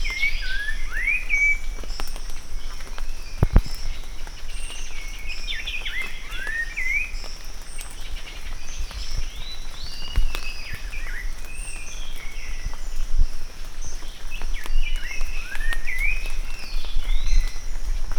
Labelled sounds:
Tanzanian Illadopsis (Illadopsis distans)
- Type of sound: song
- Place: Uruti, Udzungwa Mts., Tanzania
- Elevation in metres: 1700
- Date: 2015-11-16 07:30